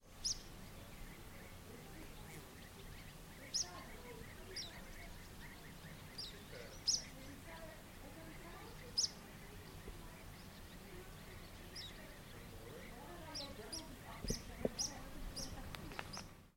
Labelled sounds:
Cut-throat Finch (Amadina fasciata)
- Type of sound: call
- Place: Mopani area, Kruger National Park, Limpopo, South Africa
- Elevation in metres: 340
- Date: 2017-04-03 15:00
- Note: Lone bird calling from treetop in car park of camp, then flew off. A little distant and faint for a really good recording